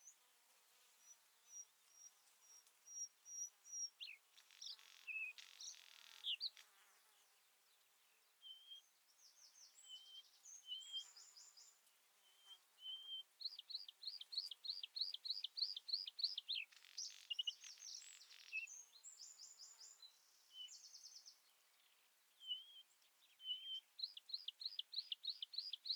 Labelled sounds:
Bluethroat (Luscinia svecica)
- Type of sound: song